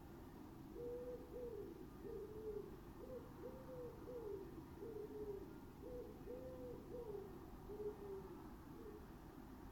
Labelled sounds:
Common Wood Pigeon (Columba palumbus)
- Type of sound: song
- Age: adult
- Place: Region Hannover (near Uetze), Niedersachsen, Germany
- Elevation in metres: 60
- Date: 2021-01-10 08:55